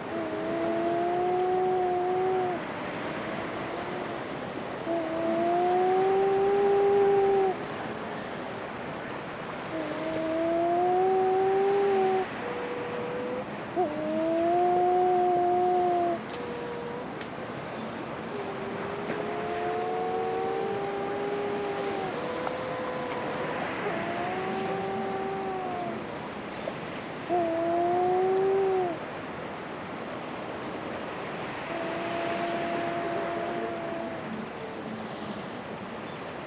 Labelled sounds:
Wedge-tailed Shearwater (Ardenna pacifica)
- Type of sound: call